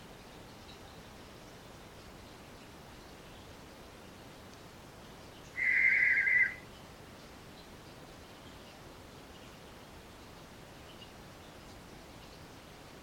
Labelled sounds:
Western Barn Owl (Tyto alba)
- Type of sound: call
- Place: Great Britain (near Wimborne Minster), Dorset, England, United Kingdom
- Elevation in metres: 20
- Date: 2020-11-09 03:00
- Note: Some noise reduction used only,I was surprised to get this call given my urban location